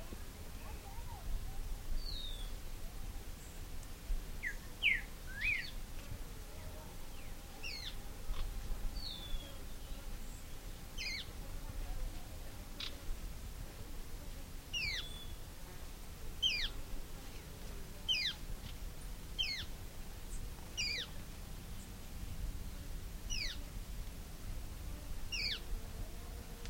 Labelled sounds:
Stripe-breasted Spinetail (Synallaxis cinnamomea)
- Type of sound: song?